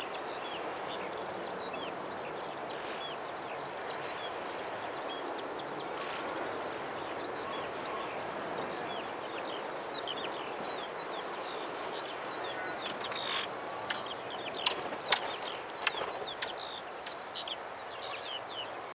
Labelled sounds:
Ring Ouzel (Turdus torquatus)
- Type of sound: flight call
- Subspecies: torquatus
- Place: Mounthooley, United Kingdom
- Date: 2016-05-08